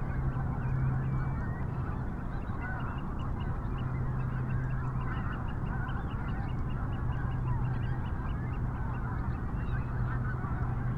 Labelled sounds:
Pink-footed Goose (Anser brachyrhynchus)